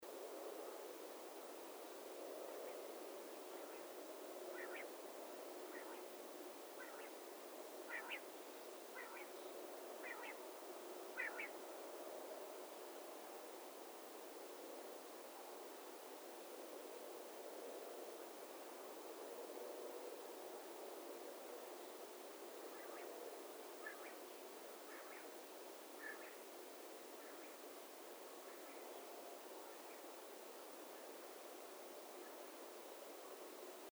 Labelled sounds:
Common Quail (Coturnix coturnix)
- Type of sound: call, flight call, nocturnal flight call
- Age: adult
- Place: Mortel, Mook en Middelaar, Limburg, Netherlands
- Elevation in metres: 20
- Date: 2022-05-11 03:53